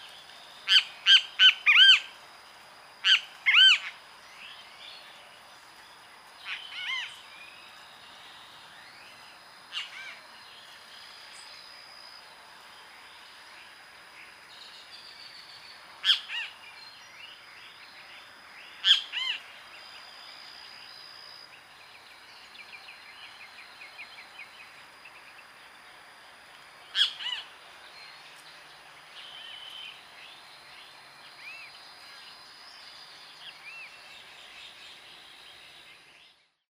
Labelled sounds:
Great Kiskadee (Pitangus sulphuratus)